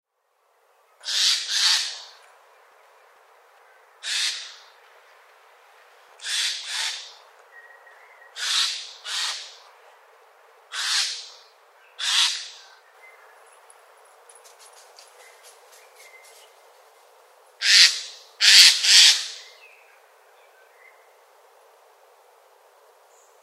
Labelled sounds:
Eurasian Jay (Garrulus glandarius)
- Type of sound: alarm call, song
- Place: Ezelwei Z, Clingendael, Wassenaar, ZH, Netherlands
- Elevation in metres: 0
- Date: 2013-07-12 21:30